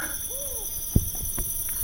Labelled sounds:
Black-and-white Owl (Strix nigrolineata)
- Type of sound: call
- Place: Reserva Buenaventura (Urna de Buenaventura), Piñas, El Oro, Ecuador
- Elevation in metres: 950
- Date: 2020-02-11 20:18